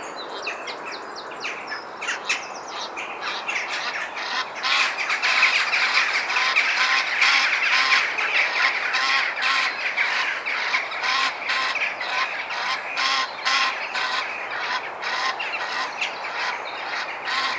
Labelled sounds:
Egyptian Goose (Alopochen aegyptiaca)